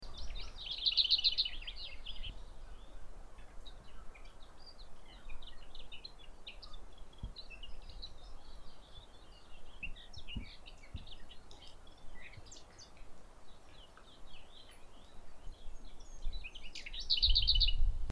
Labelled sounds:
Lesser Whitethroat (Curruca curruca)
- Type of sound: song
- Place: Halmstad, Halland County, Sweden
- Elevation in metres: 50
- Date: 2013-05-04 08:30